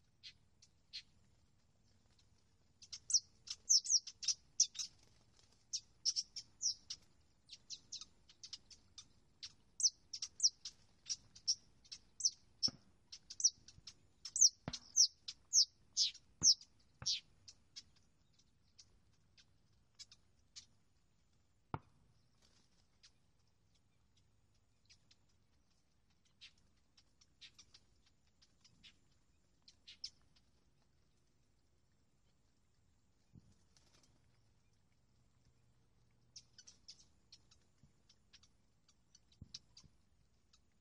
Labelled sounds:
Black-headed Weaver (Ploceus melanocephalus)